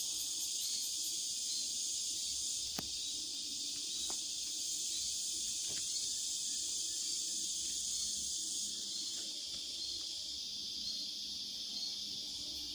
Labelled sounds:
Glossy Black Cockatoo (Calyptorhynchus lathami)
- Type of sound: begging call